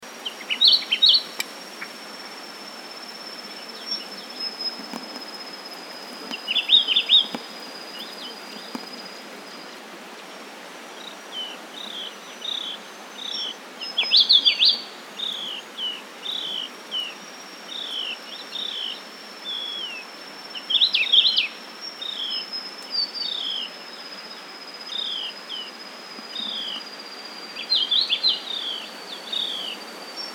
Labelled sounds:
Bianchi's Warbler (Phylloscopus valentini)
- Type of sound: song
- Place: location in Changqing nature reserve, Shaanxi, China
- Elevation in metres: 2340
- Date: 2012-06-23 08:55
- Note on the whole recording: Almost certainly the same bird as XC113243